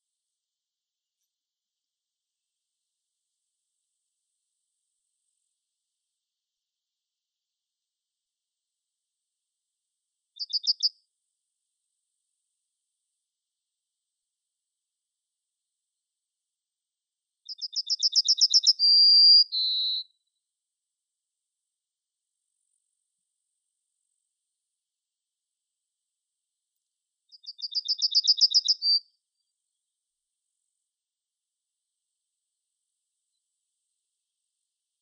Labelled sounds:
Yellowhammer (Emberiza citrinella)
- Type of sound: song